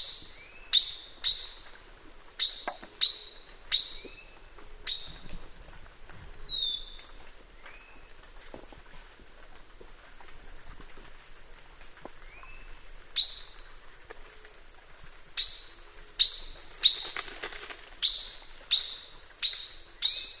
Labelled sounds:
Melodious Blackbird (Dives dives)
- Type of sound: call